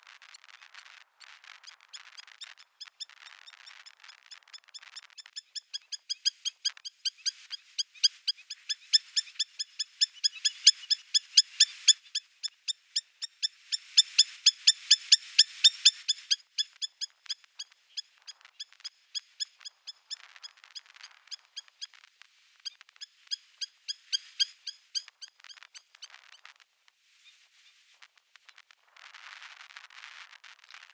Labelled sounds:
Spur-winged Lapwing (Vanellus spinosus)
- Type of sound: call
- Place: Sakumono, Tema Metropolitan, Greater Accra Region, Ghana
- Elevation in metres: 0
- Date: 2018-04-23 12:30
- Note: One bird calling 15 meters distant and close to edge of lagoon. Another 20 Lapwings further away on other side of lagoon. Recording edited with high pass filter for very strong wind noise